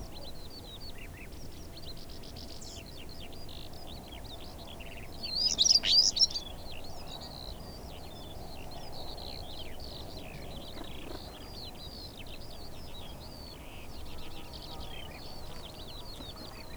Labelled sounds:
European Stonechat (Saxicola rubicola)
- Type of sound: song